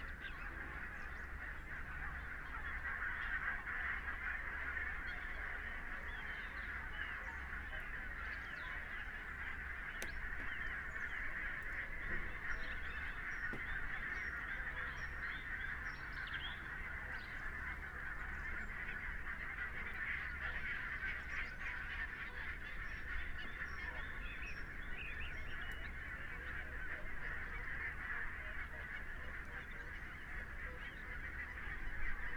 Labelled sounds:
Barnacle Goose (Branta leucopsis)